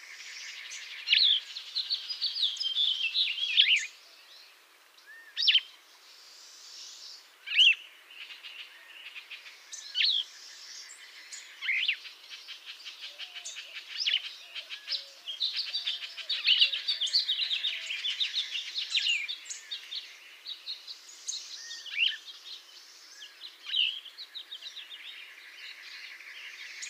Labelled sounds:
Plumbeous Vireo (Vireo plumbeus)
- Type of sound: song